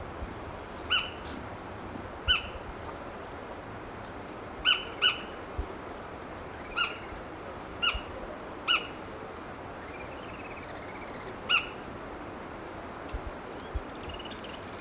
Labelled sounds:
Unicolored Tapaculo (Scytalopus unicolor)
- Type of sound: call